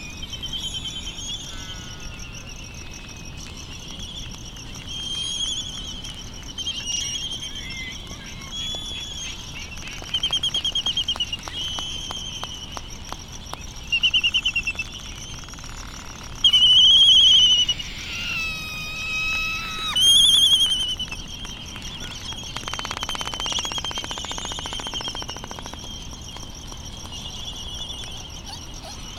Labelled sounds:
Laysan Albatross (Phoebastria immutabilis)